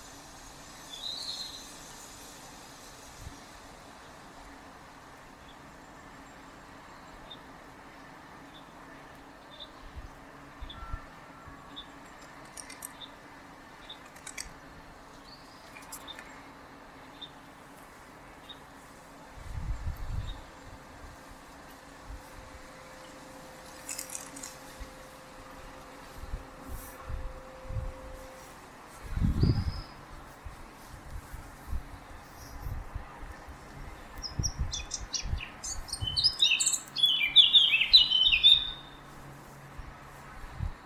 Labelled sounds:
Eurasian Blackcap (Sylvia atricapilla)
- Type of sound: song